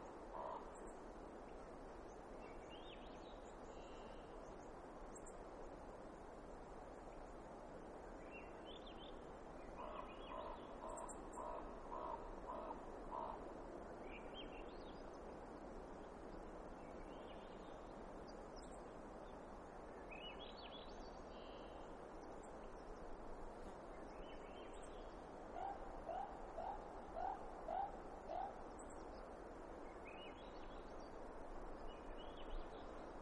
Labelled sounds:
Northern Raven (Corvus corax)
- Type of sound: call